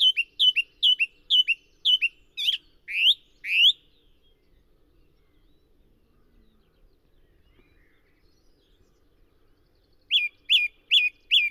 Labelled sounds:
Song Thrush (Turdus philomelos)
- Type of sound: song